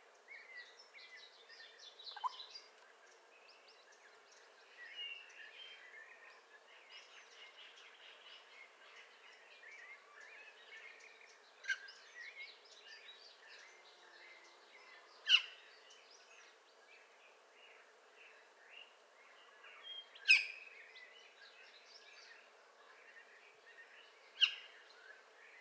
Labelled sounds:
Black-throated Magpie-Jay (Calocitta colliei)
- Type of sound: call